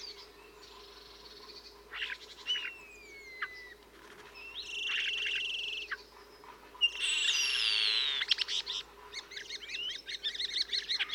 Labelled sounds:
Common Starling (Sturnus vulgaris)
- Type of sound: song